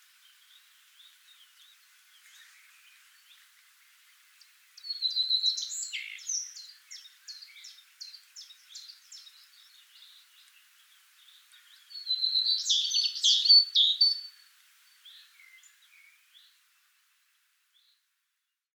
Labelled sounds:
Common Redstart (Phoenicurus phoenicurus)
- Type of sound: song